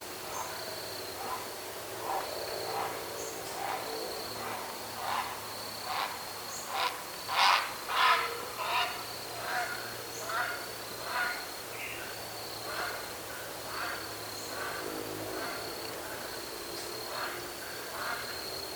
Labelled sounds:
Cocoi Heron (Ardea cocoi)
- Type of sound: flight call
- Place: Doutor Pedrinho, Doutor Pedrinho, Santa Catarina, Brazil
- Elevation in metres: 500
- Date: 2014-07-10 14:51